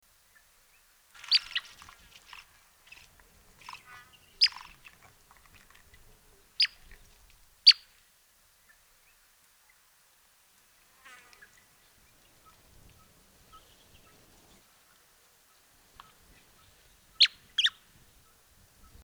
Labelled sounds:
Little Bee-eater (Merops pusillus)
- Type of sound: call
- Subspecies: cyanostictus
- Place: Bilen Lodge, Ethiopia
- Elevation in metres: 800
- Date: 2014-12-22 17:45
- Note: calls from a bird perched on and sallying from a small clump of bushes in an otherwise open, grazed grassland adjacent to a large marsh